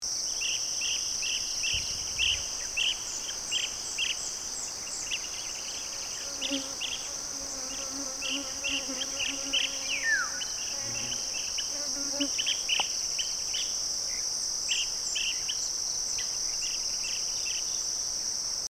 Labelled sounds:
Blue-tailed Bee-eater (Merops philippinus)
- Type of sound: call
- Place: Mindanao; Zamboanga, Cabo Negro, Philippines
- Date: 2009-12-10